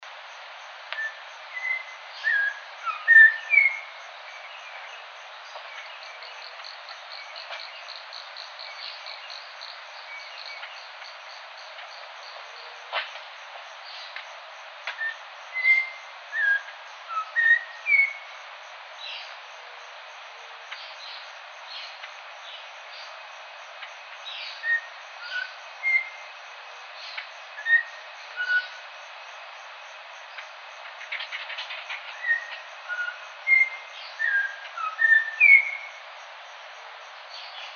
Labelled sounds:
Sooty Ant Tanager (Habia gutturalis)
- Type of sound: song
- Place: RNA El Paujil, Serrania de las Quinchas, Santander, Colombia
- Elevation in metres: 230
- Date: 2007-06-11 16:46